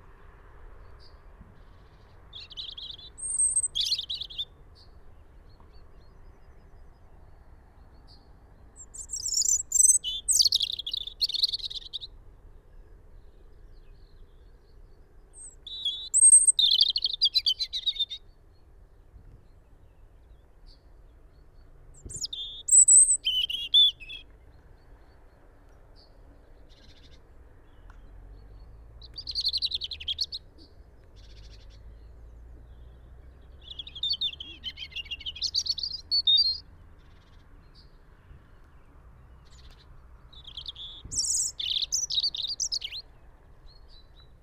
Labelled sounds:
European Robin (Erithacus rubecula)
- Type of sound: song